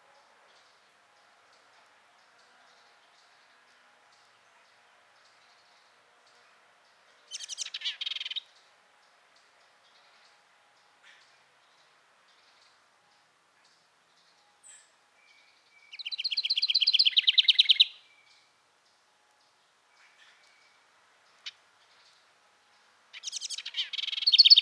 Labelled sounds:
House Wren (Troglodytes aedon)
- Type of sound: song